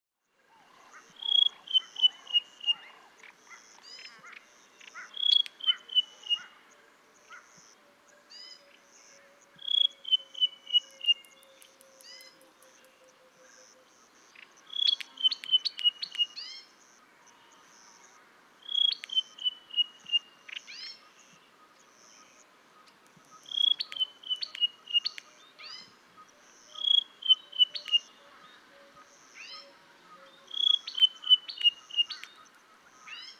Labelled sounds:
Grey-headed Batis (Batis orientalis)
- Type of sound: call, song
- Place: Sof Omar, Ethiopia
- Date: 2015-12-11 14:00